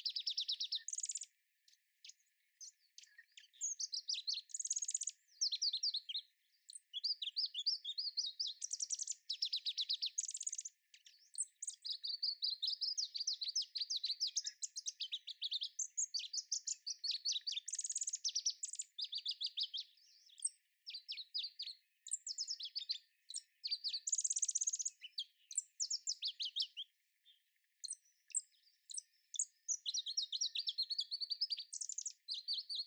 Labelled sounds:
Pallas's Leaf Warbler (Phylloscopus proregulus)
- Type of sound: song